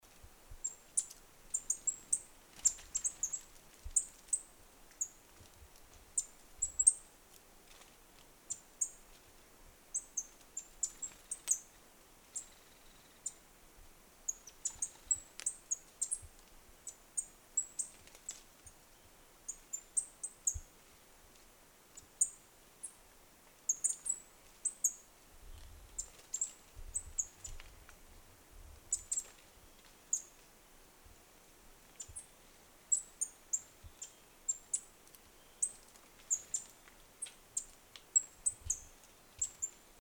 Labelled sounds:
Spangle-cheeked Tanager (Tangara dowii)
- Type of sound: call
- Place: Savegre Mountain Lodge, Savegre Valley, San José, Costa Rica
- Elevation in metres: 2500
- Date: 2017-07-09 14:27
- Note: Calls from a group of five foraging in a flowering tree (Melostomataceae?) in old growth cloud forest